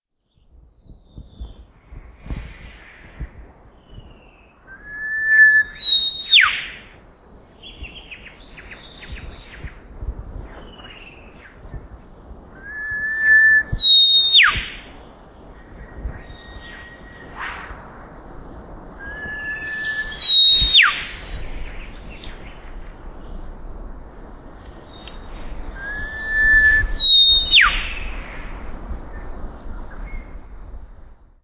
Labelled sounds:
Olive Whistler (Pachycephala olivacea)
- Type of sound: song
- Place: Namadgi National Park, Australian Capital Territory, Australia
- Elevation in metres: 1000
- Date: 2013-11-10 09:30